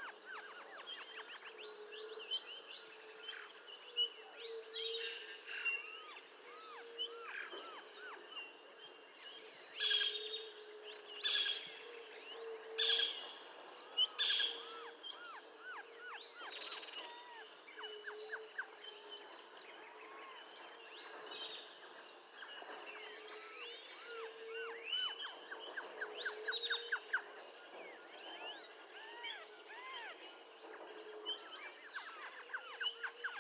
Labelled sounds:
Citreoline Trogon (Trogon citreolus)
- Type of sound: song